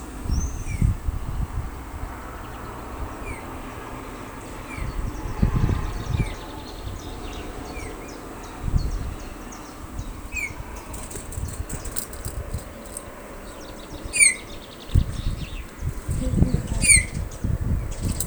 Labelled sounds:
Eurasian Bullfinch (Pyrrhula pyrrhula)
- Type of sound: call
- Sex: male
- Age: adult
- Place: Tysvær, Rogaland, Norway
- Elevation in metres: 50
- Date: 2022-05-22 16:00
- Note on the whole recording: lyden er kuttet sån at ikke stemmen min kom med i lyden. opptaket er fra vinduet mitt der fuglematere henger